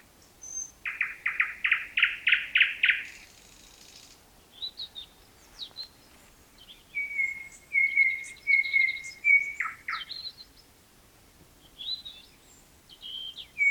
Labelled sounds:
Thrush Nightingale (Luscinia luscinia)
- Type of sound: song